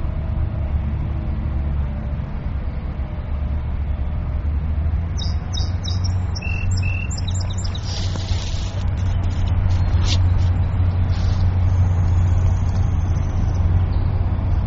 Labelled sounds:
Song Sparrow (Melospiza melodia)
- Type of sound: song